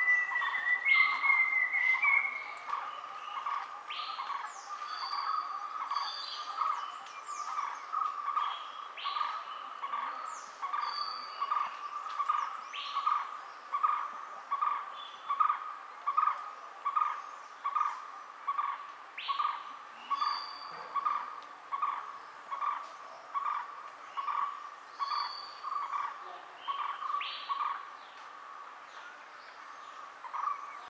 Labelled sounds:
White-cheeked Barbet (Psilopogon viridis)
- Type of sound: song